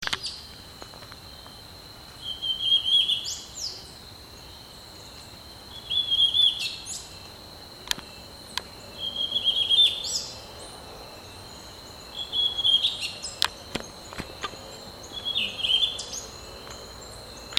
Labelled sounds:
Black-billed Peppershrike (Cyclarhis nigrirostris)
- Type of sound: song
- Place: Cali, Valle del Cauca, Colombia
- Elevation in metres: 2000
- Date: 2017-06-04 08:00